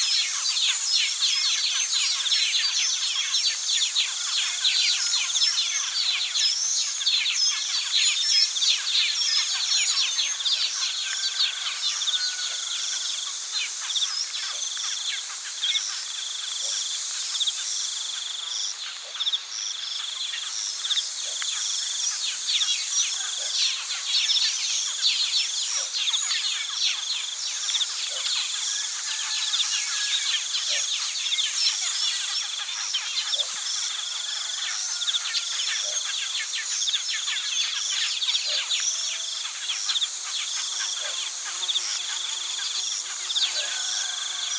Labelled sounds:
Taveta Weaver (Ploceus castaneiceps)
- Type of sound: call